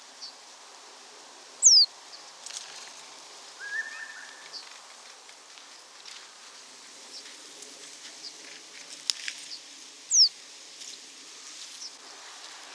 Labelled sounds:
Common Reed Bunting (Emberiza schoeniclus)
- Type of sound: "tsiuu" call, call
- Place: Corbreuse, Essonne, Île-de-France, France
- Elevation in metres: 150
- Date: 2020-01-18 09:00